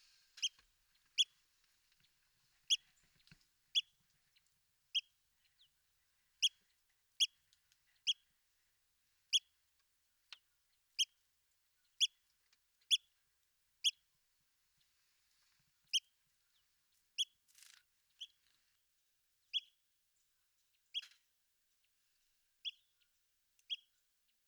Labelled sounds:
Hammond's Flycatcher (Empidonax hammondii)
- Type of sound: call